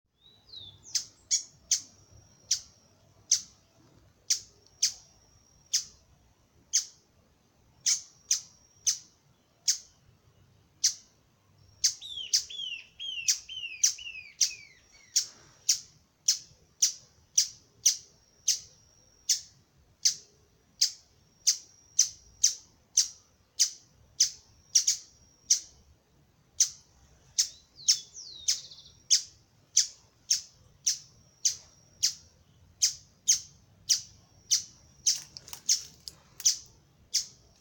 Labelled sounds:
Buff-browed Foliage-gleaner (Syndactyla rufosuperciliata)
- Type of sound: call
- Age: adult
- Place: Colón, Departamento Colón, Entre Ríos, Argentina
- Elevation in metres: 10
- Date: 2019-09-28 16:30